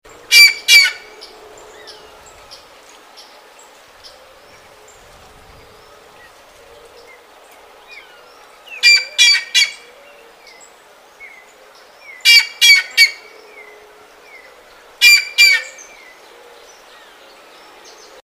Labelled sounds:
Whistling Heron (Syrigma sibilatrix)
- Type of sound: call?
- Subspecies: fostersmithi
- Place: Hato El Cedral, Los Llanos, Venezuela
- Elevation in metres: 90
- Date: 2009-02-12